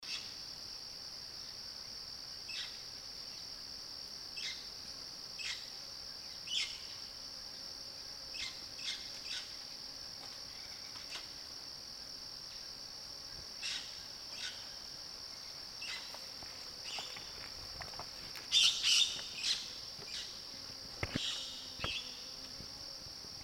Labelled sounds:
White-crowned Parrot (Pionus senilis)
- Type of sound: call, song
- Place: Parque Nacional La Muralla, Olancho, Honduras
- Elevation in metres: 900
- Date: 2015-12-21 09:00